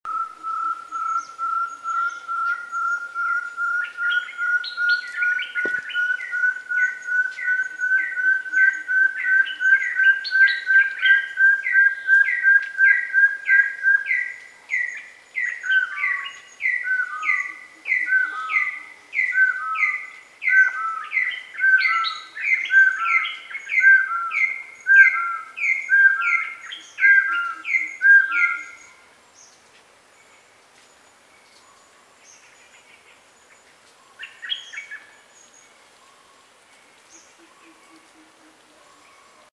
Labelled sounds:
Orange-necked Partridge (Arborophila davidi)
- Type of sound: duet, song
- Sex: male
- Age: adult
- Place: Gia Canh, Định Quán District, Dong Nai, Vietnam
- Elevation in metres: 130
- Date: 2023-03-24 08:30
- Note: Same as XC799460, XC799462, XC799463, XC799465, XC799466, XC799467